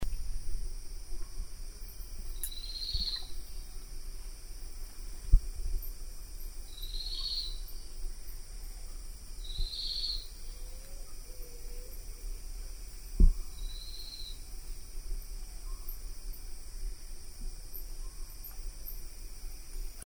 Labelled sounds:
Rufous Owl (Ninox rufa)
- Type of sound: begging call
- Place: near Malagufuk, Klasow Valley, Sorong, Papua Barat, Indonesia
- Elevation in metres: 100
- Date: 2019-07-28 16:00
- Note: begging calls from 2 Rufous Owl chicks